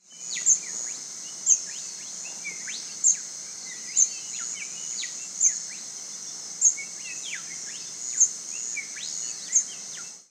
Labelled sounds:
Red Avadavat (Amandava amandava)
- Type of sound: call
- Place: Pipeline track, Colo y Suva, Viti Levu, Fiji
- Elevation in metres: 200
- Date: 2017-04-02 09:00